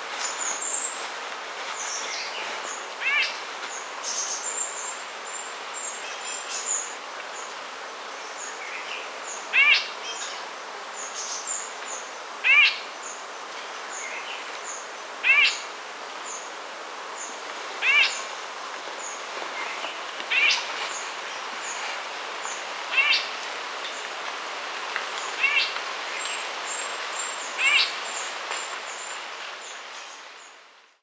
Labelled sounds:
Grey-eyed Bulbul (Iole propinqua)
- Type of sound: song